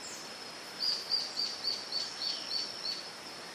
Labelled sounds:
Rough-legged Tyrannulet (Phyllomyias burmeisteri)
- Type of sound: song
- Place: Erechim, Rio Grande do Sul, Brazil
- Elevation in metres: 700
- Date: 2013-02-17 08:00